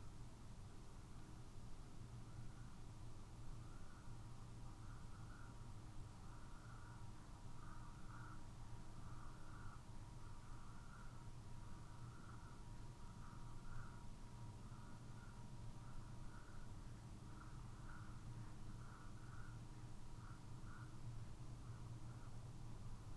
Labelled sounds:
Tawny Owl (Strix aluco)
- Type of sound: call